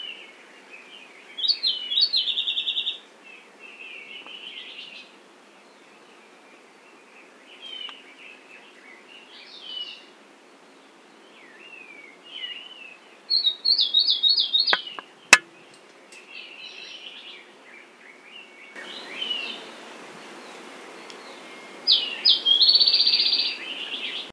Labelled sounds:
White-spectacled Warbler (Phylloscopus intermedius)
- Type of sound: song